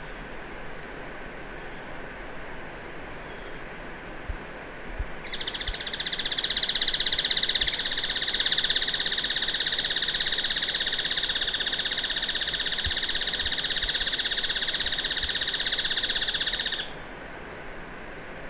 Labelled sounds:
Trilling Tapaculo (Scytalopus parvirostris)
- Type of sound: song